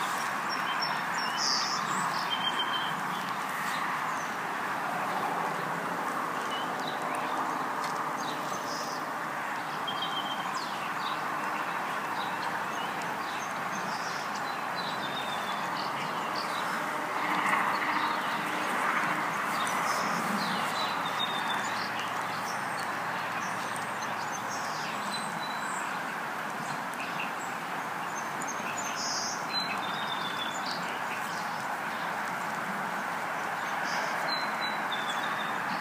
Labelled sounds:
Song Sparrow (Melospiza melodia)